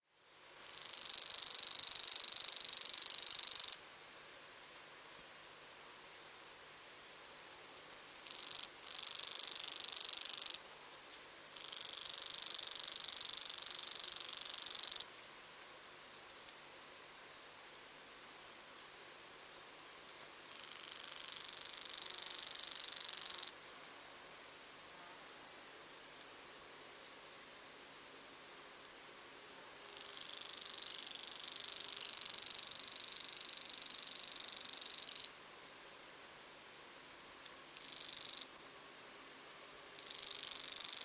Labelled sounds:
Common Grasshopper Warbler (Locustella naevia)
- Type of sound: song
- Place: Tilligte, Dinkelland, Overijssel, Netherlands
- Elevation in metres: 20
- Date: 1985-06-23 21:00
- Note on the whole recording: Sounds up to 1000Hz cut off. Rest natural sound. Bird singing near Canal